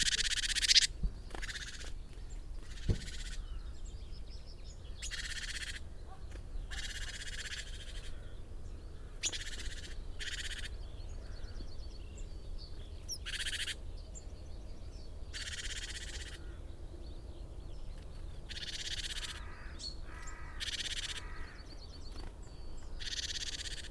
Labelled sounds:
Great Tit (Parus major)
- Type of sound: call
- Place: Ryedale District (near West Heslerton), North Yorkshire, England, United Kingdom
- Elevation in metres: 150
- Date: 2018-02-21 07:32